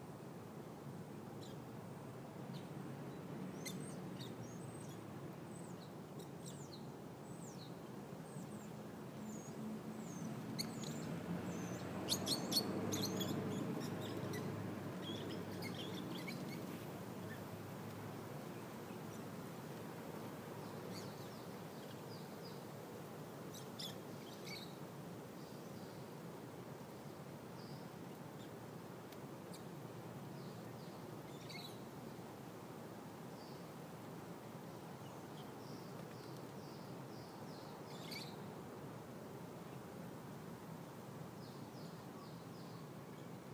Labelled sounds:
Rosy-faced Lovebird (Agapornis roseicollis)
- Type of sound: call